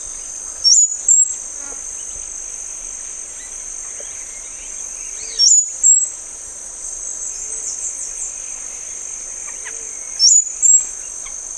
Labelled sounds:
Sula Hanging Parrot (Loriculus sclateri)
- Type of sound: call
- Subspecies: sclateri
- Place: North Taliabu, Kepulauan Sula, North Maluku, Indonesia
- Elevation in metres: 800
- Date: 2013-12-06 13:30
- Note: Recorded near Wahe, Taliabu. Slight noise filtering